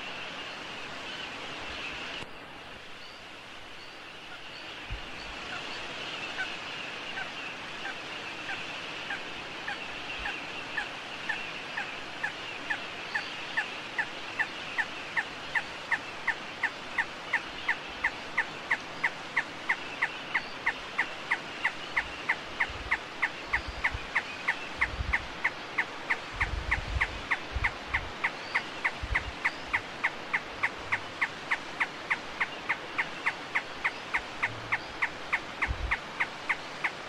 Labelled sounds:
Rufous-vented Tapaculo (Scytalopus femoralis)
- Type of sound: song